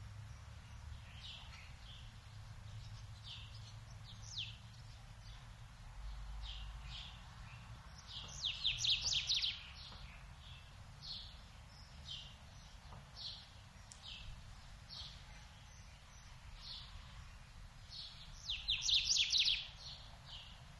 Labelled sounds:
House Bunting (Emberiza sahari)
- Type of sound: song